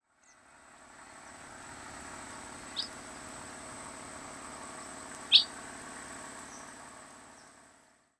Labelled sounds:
Barn Swallow (Hirundo rustica)
- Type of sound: flight call
- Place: Jiuduansha Wetland National Nature Reserve, Shanghai, China
- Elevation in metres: 0
- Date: 2023-09-07 07:56